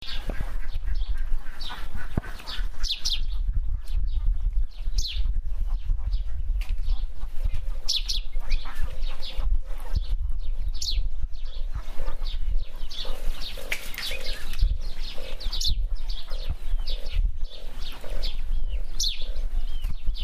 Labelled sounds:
Plain-backed Sparrow (Passer flaveolus)
- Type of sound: call
- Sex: male
- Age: adult
- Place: Wakema (near Ka Ka Taik), Myaungmya, Ayeyarwady, Myanmar
- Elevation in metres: 0
- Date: 2023-03-02 13:30